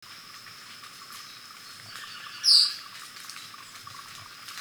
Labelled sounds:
American Pygmy Kingfisher (Chloroceryle aenea)
- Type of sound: call
- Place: Ubatuba, SP. Folha Seca, Brazil
- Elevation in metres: 10
- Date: 2019-05-04 06:30
- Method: in the hand
- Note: Identified by the user Henry Miller Alexandre